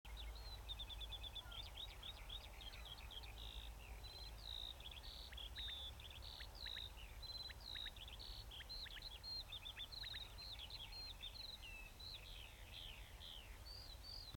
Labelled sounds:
Common Quail (Coturnix coturnix)
- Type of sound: song
- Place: Vallentuna Socken, Vallentuna Municipality, Stockholms län, Sweden
- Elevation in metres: 10
- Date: 2021-05-23 04:15